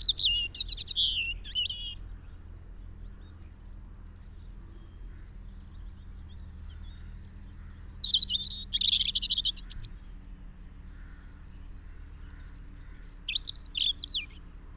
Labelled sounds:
European Robin (Erithacus rubecula)
- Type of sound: song